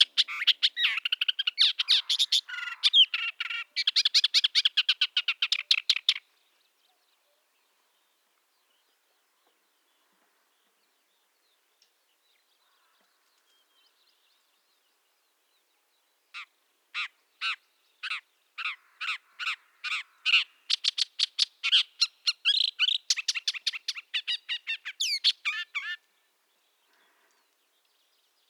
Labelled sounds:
Thick-billed Warbler (Arundinax aedon)
- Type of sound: song